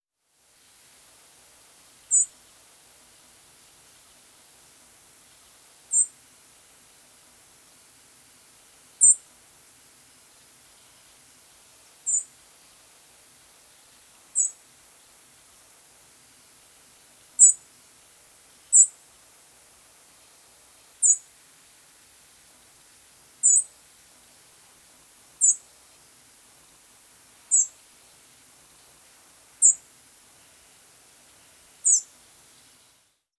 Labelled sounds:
Song Sparrow (Melospiza melodia)
- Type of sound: call
- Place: Proctor Valley Rd, San Diego County, California, United States
- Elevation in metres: 170
- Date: 2023-08-01 07:20
- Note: "tseet" calls